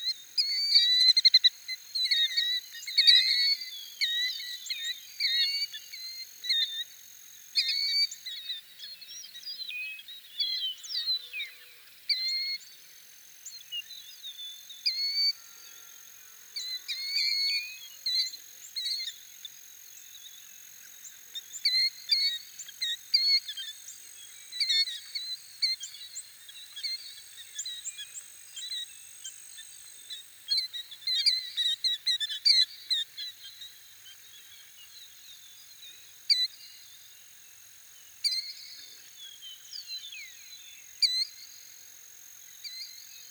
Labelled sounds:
Killdeer (Charadrius vociferus)